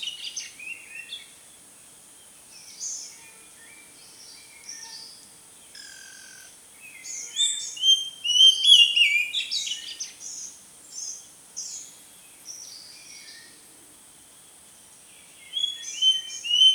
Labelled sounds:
Blue-black Grosbeak (Cyanoloxia cyanoides)
- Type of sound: song